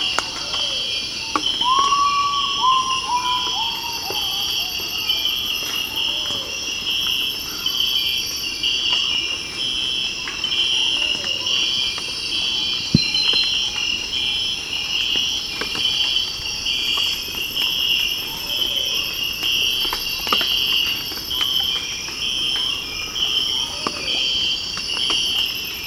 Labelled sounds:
Common Potoo (Nyctibius griseus)
- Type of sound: song